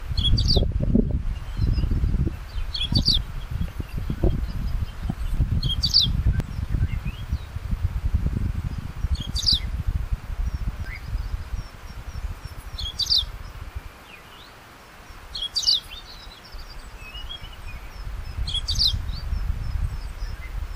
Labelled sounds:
Long-tailed Rosefinch (Carpodacus sibiricus)
- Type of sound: song
- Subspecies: henrici
- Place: Aba Zangzuqiangzuzizhizhou, Sichuan Sheng, China
- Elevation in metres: 2100
- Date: 2014-06-20 10:30